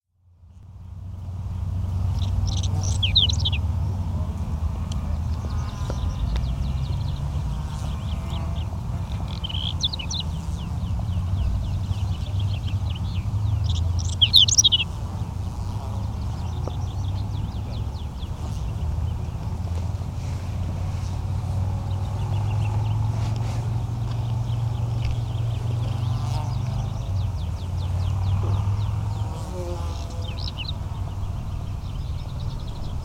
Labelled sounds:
Whinchat (Saxicola rubetra)
- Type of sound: song
- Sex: male
- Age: adult
- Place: Bagolino, Provincia di Brescia, Lombardia, Italy
- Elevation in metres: 1800
- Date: 2021-06-13 14:40